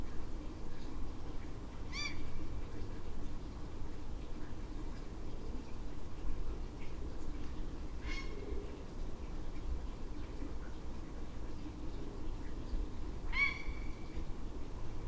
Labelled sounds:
Grey Heron (Ardea cinerea)
- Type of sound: nocturnal flight call
- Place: West Ealing, Greater London, England, United Kingdom
- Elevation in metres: 40
- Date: 2021-03-15 23:31